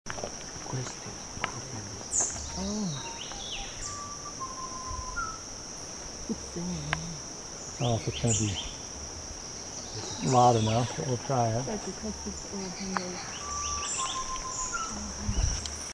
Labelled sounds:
Rufous-and-white Wren (Thryophilus rufalbus)
- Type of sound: song
- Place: between Minca and RNA El Dorado, Sierra de Santa Marta, Magdalena, Colombia
- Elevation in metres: 800
- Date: 2013-06-13 07:30